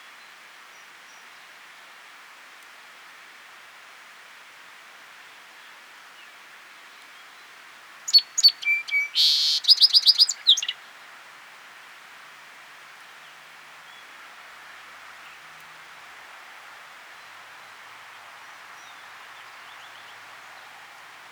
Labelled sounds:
Song Sparrow (Melospiza melodia)
- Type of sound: song